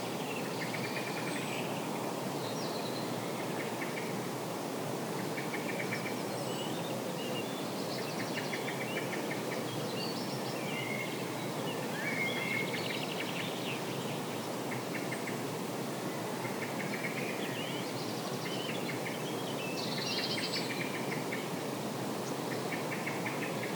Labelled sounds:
Common Blackbird (Turdus merula)
- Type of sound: alarm call